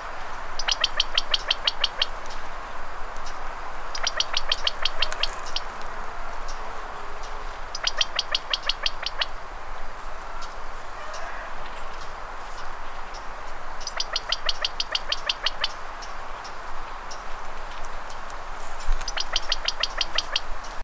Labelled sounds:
California Quail (Callipepla californica)